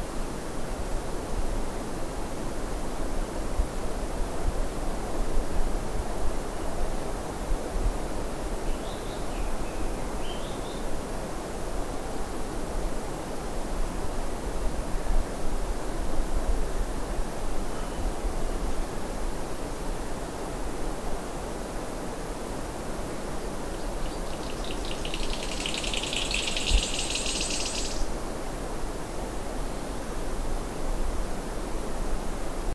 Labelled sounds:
King of Saxony Bird-of-paradise (Pteridophora alberti)
- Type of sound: song